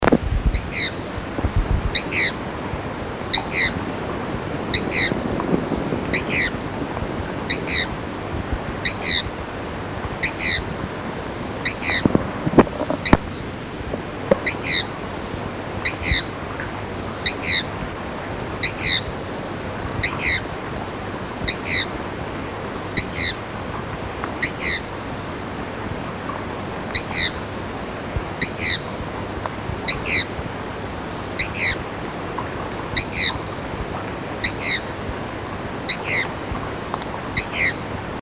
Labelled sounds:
White-browed Tapaculo (Scytalopus superciliaris)
- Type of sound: call
- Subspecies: santabarbarae
- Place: Santa Barbara, Jujuy, Argentina
- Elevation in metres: 1800
- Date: 2010-01-08